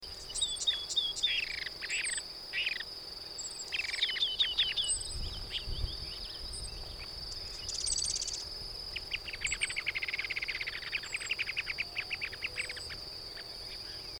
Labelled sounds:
Sharp-tailed Grass Tyrant (Culicivora caudacuta)
- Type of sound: song
- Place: Cruzília, Minas Gerais, Brazil
- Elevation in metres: 1030
- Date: 2013-09-25 06:47